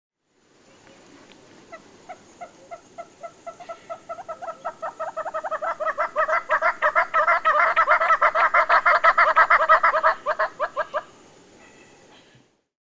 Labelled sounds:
Southern Yellow-billed Hornbill (Tockus leucomelas)
- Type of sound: song
- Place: Halali camp, Etosha National Park, Namibia
- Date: 2016-11-14 6:00